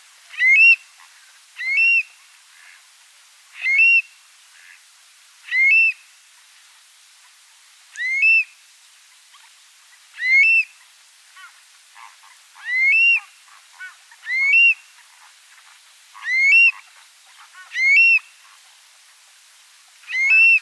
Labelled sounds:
Eurasian Stone-curlew (Burhinus oedicnemus)
- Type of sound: alarm call, call
- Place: Lansargues, Hérault, Occitanie, France
- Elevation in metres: 0
- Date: 2017-04-18 20:30